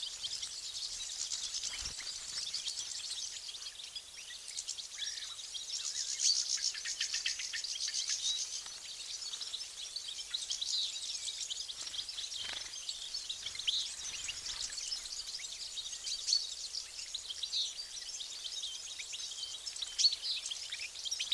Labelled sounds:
European Goldfinch (Carduelis carduelis)